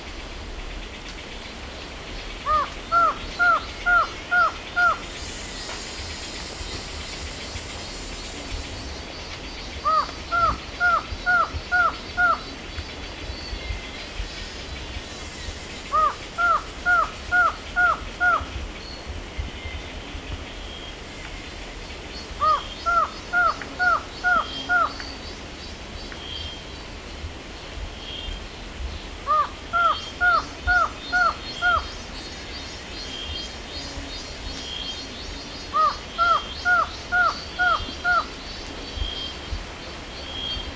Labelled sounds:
White-shouldered Antshrike (Thamnophilus aethiops)
- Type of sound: song
- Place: Noel Kempff Mercado National Park, Los Fierros, Bolivia
- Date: 2002-10-27 08:30
- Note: Perch height 2 m. Distance to mike: 4 m. Response to playback. Bird approached on playback. long series of songs. Habitat: Evergreen lowland forest, Terra firme forest. Ref: NKM01A591